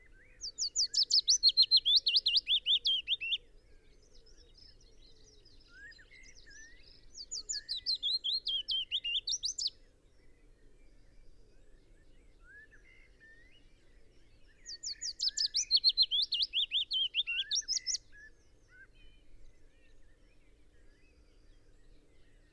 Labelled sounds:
Willow Warbler (Phylloscopus trochilus)
- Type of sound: song